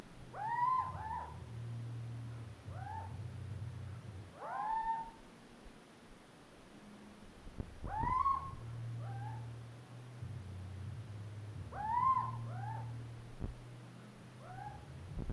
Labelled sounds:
Little Owl (Athene noctua)
- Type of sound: call
- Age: adult
- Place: Noailles, Tarn, Occitanie, France
- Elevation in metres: 260
- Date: 2019-02-23 02:00